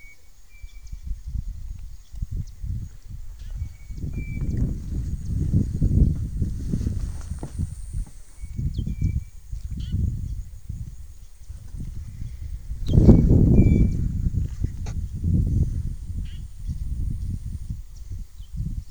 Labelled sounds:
Striped Cuckoo (Tapera naevia)
- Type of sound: call